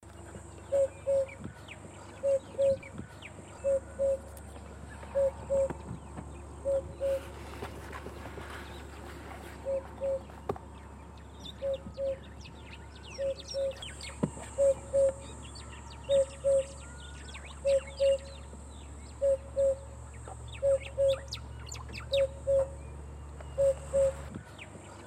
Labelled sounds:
African Cuckoo (Cuculus gularis)
- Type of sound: call
- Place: Chobe, North-West District, Botswana
- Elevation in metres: 1000
- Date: 2016-12-10 14:30
- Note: Bird seen calling from a power line in mid summer